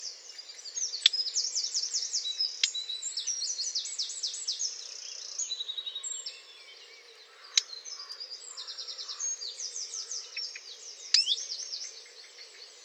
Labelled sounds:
Marsh Warbler (Acrocephalus palustris)
- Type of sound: "tek", call, flight call
- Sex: female
- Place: Gif-sur-Yvette, Essonne, Île-de-France, France
- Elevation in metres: 60
- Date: 2020-05-22 06:00